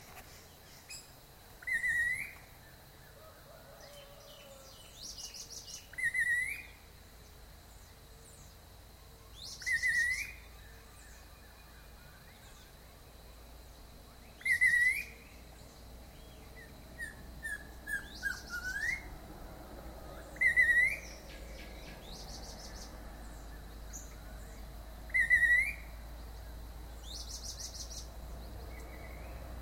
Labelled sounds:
Watkins's Antpitta (Grallaria watkinsi)
- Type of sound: call?
- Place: San Antonio road, Catacocha, Loja, Ecuador
- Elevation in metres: 1470
- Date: 2011-05-30 9:13
- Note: After playback. Distance to mic. 9m